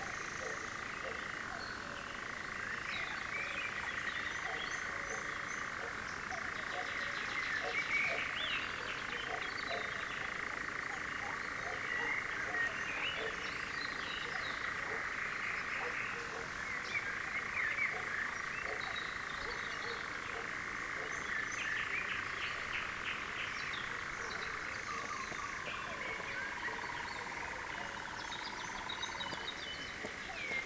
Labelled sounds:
European Nightjar (Caprimulgus europaeus)
- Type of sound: full song